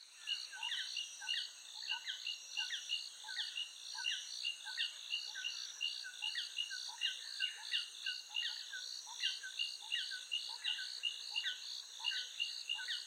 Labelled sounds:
Chestnut Wattle-eye (Platysteira castanea)
- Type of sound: song
- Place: Forêt d'Ebogo, Nyong-et-So, Cameroon
- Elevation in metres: 650
- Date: 2015-10-17 16:30
- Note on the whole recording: A pair plus maybe a third bird nearby, in dense understorey at edge of forest